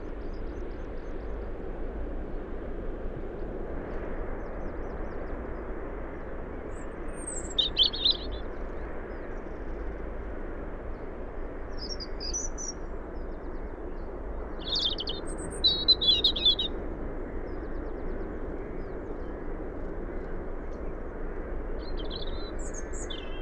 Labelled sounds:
European Robin (Erithacus rubecula)